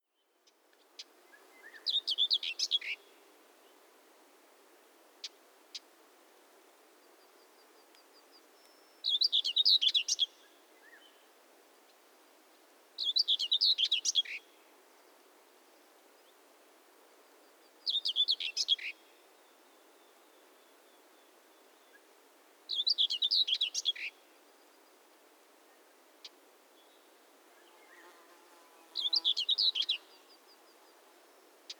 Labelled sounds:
Common Whitethroat (Curruca communis)
- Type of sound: song
- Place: Tychy, Mikołów County, śląskie, Poland
- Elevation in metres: 300
- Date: 2020-05-10 12:50